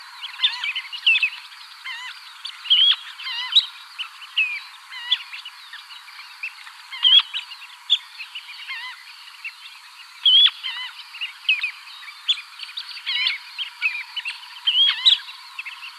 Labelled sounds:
Semipalmated Plover (Charadrius semipalmatus)
- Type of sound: flight call
- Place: Anahuac NWR, TX, United States
- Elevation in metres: 0
- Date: 1999-04-08 07:00
- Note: ID certainty 100%. (Archiv. tape 74 side A track 27 seq. A)